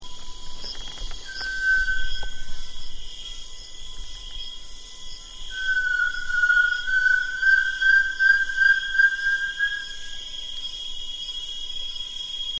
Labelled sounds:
Variegated Tinamou (Crypturellus variegatus)
- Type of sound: song
- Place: Cristalino Jungle Lodge, MT, Brazil
- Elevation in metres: 260
- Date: 2011-09-19 17:38
- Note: One full strophe of song, recorded from the base of the old 50m tower in terra firme forest